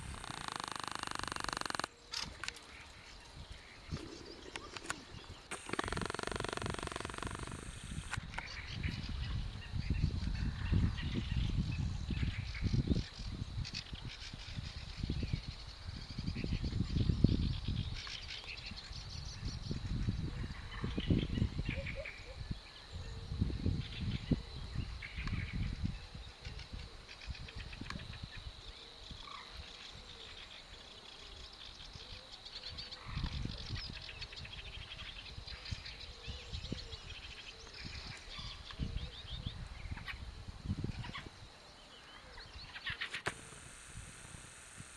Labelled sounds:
Fieldfare (Turdus pilaris)
- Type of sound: song